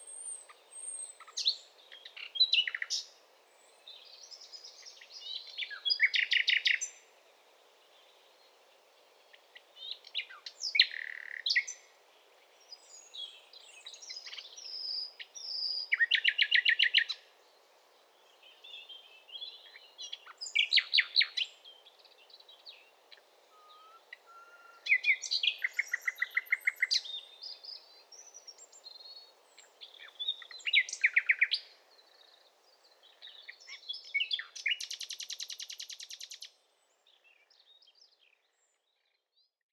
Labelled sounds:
Common Nightingale (Luscinia megarhynchos)
- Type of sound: song